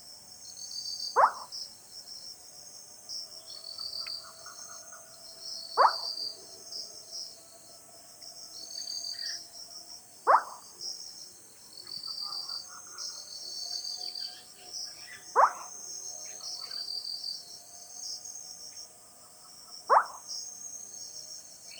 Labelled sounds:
Indian Scops Owl (Otus bakkamoena)
- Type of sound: call